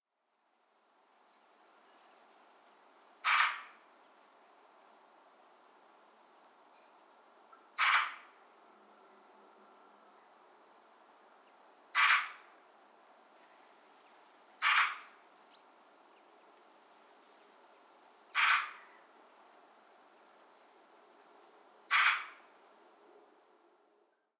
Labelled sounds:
Eurasian Magpie (Pica pica)
- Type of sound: call, wingbeats
- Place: Arnhem, Arnhem, Gelderland, Netherlands
- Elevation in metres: 40
- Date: 2016-10-07 07:34